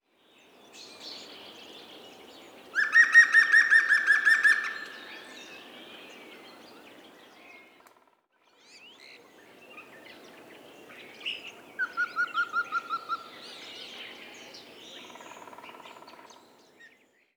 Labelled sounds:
European Green Woodpecker (Picus viridis)
- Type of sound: song
- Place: Gmina Wyry (near Tychy), Tychy, Silesian Voivodeship, Poland
- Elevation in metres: 280
- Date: 2023-03-18 09:30